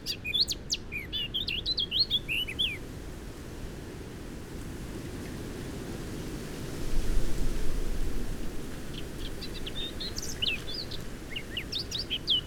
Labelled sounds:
Eurasian Blackcap (Sylvia atricapilla)
- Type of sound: song